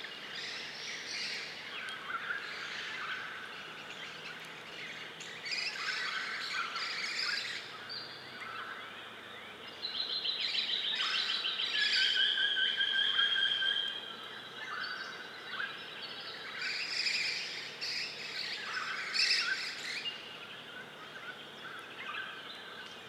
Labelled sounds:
Musk Lorikeet (Glossopsitta concinna)
- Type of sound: flight call